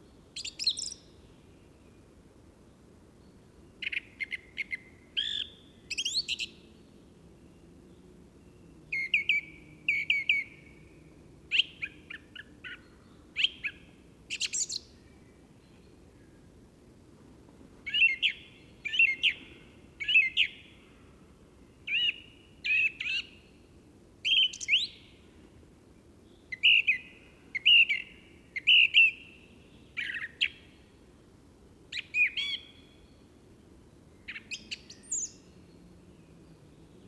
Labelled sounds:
Song Thrush (Turdus philomelos)
- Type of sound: song